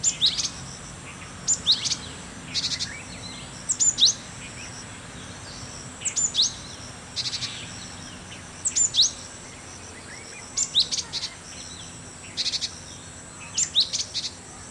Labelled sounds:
Cinereous Tit (Parus cinereus)
- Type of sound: call
- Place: Wildlife Institute of India, Dehradun, Uttarakhand, India
- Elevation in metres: 600
- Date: 2017-07-15 12:40
- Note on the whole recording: Just after a good spell of rain, this individual was seen calling from a tree near a water drainage pipe with food in its beak. After calling for a while individual went inside the top of the pipe leading to subsequent calling from chicks inside the pipe. The begging call can be heard at the end of the call